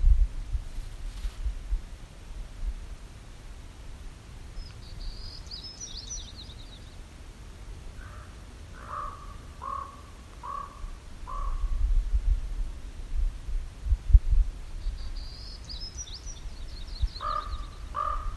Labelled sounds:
Townsend's Warbler (Setophaga townsendi)
- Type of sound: song